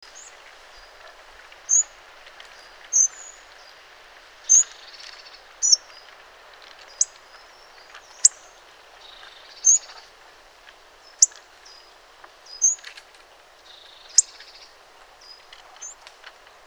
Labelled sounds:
Hawfinch (Coccothraustes coccothraustes)
- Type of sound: call
- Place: Grimault, Yonne, Burgandy, France
- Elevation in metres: 190
- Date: 2006-04-03